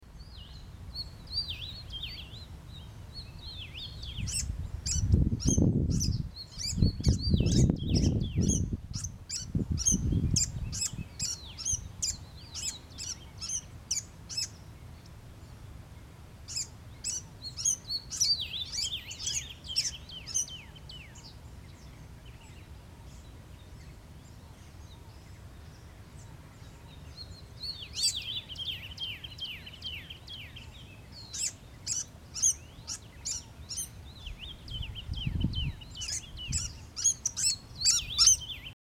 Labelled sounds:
Buffy Hummingbird (Leucippus fallax)
- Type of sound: song
- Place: Laguna Las Maritas N.P., Playa El Yaque - Isla Margarita, Venezuela
- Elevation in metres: 0
- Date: 2012-07-13